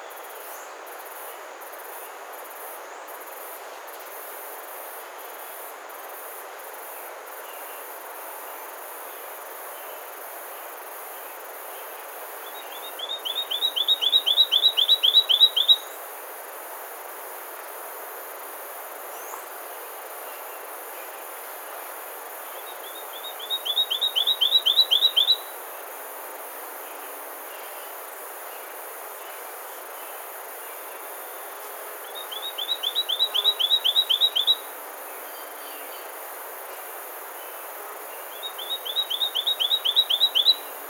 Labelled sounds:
Olivaceous Greenlet (Hylophilus olivaceus)
- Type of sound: song